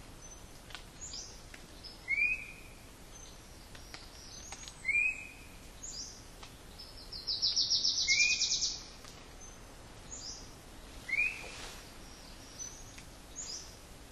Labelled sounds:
Wilson's Warbler (Cardellina pusilla)
- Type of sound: playback-used:no